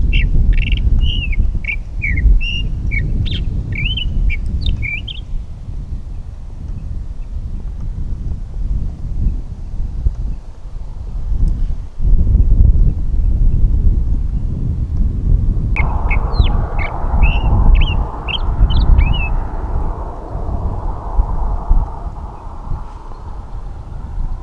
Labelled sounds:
Ant-eating Chat (Myrmecocichla formicivora)
- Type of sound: call